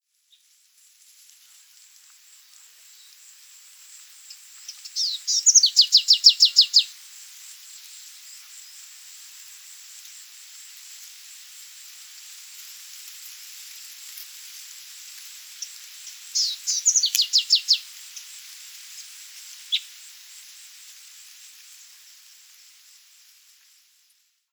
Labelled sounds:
Variable Sunbird (Cinnyris venustus)
- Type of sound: song
- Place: Bissau, Bissau, Guinea-Bissau
- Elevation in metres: 30
- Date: 2020-01-12 11:15